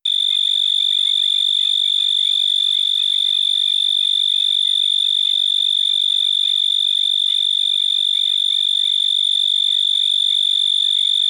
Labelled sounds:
Vineyard Mole-cricket (Gryllotalpa vineae)
- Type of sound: calling song
- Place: Hyères, Var, Provence-Alpes-Côte d'Azur, France
- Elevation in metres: 0
- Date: 2017-06-23 21:00